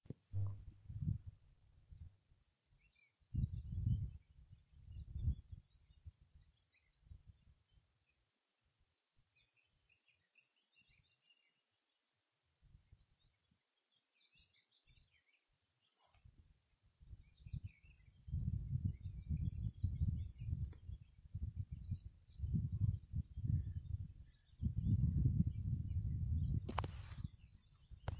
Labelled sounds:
Common Grasshopper Warbler (Locustella naevia)
- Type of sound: song
- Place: Rismyr, Härjedalen, Jämtlands län, Sweden
- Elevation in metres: 340
- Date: 2020-05-30 05:57